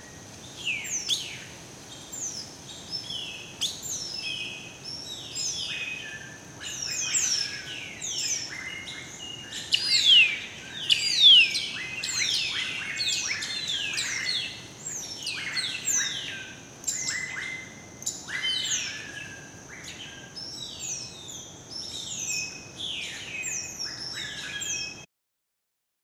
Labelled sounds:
Melodious Blackbird (Dives dives)
- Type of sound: call